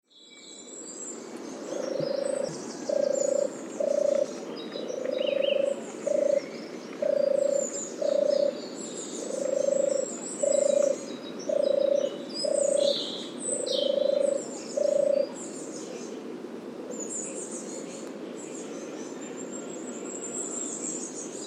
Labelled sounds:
European Turtle Dove (Streptopelia turtur)
- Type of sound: song
- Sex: male
- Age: adult
- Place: Xinzo, Brión, A Coruña, Galicia, Spain
- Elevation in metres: 100
- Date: 2023-05-21 09:00
- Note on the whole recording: Perched on a pine